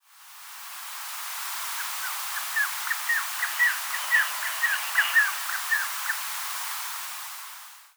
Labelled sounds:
Fuegian Snipe (Gallinago stricklandii)
- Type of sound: nocturnal flight call
- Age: adult
- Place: Punta Arenas, Magallanes Province, Magallanes and Chilean Antarctica, Chile
- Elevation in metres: 135
- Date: 2021-10-26 22:00
- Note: Aerial display at dusk. Carlos III Island, Francisco Coloane Marine Park, Magallanes